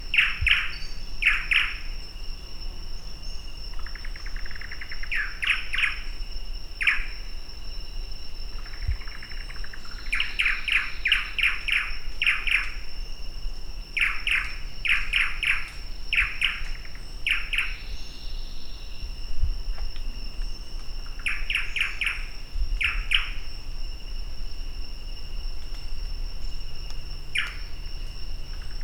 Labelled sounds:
Blue-backed Manakin (Chiroxiphia pareola)
- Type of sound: Display calls, call
- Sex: male
- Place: Serra do Urubu, Pernambuco, Brazil
- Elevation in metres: 550
- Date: 2016-05-19 07:00
- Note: I watched three males display to a female on the same branch